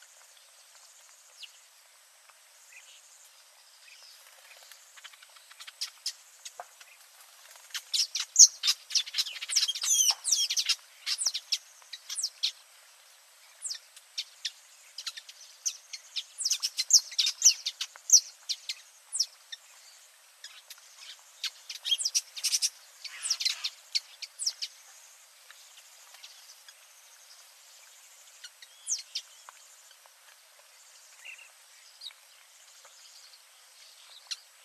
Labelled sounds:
Black-headed Weaver (Ploceus melanocephalus)